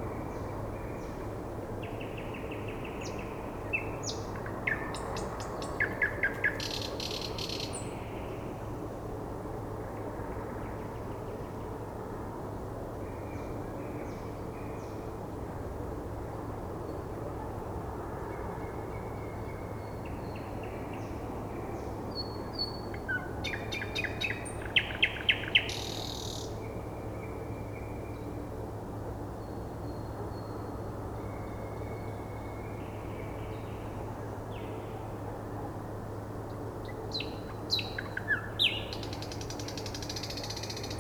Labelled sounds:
Thrush Nightingale (Luscinia luscinia)
- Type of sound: song